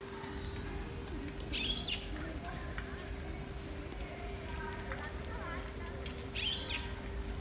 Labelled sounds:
Large Cuckooshrike (Coracina macei)
- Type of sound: call
- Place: Tirupati, Chittoor, Andhra Pradesh, India
- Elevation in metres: 190
- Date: 2019-01-29 07:00
- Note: Three birds were calling from different trees in the neighbourhood. One was seen